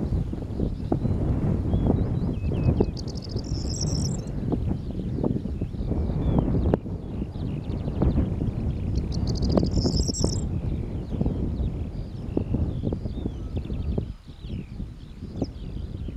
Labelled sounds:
Corn Bunting (Emberiza calandra)
- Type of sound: song